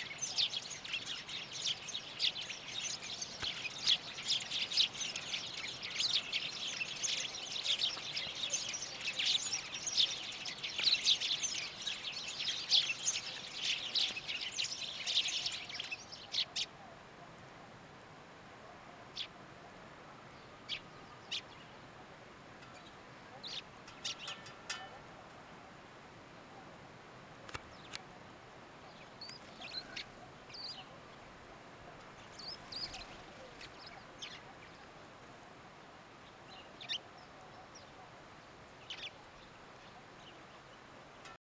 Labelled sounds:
Eurasian Tree Sparrow (Passer montanus)